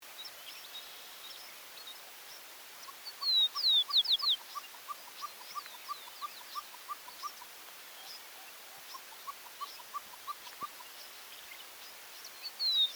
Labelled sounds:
Least Seedsnipe (Thinocorus rumicivorus)
- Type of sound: song
- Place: Estacion Biologica Juan Mazar Barnett, Lago Buenos Aires, Santa Cruz, Argentina
- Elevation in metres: 700
- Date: 2018-01-03 07:30
- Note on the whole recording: About 70ft away in Patagonian steppe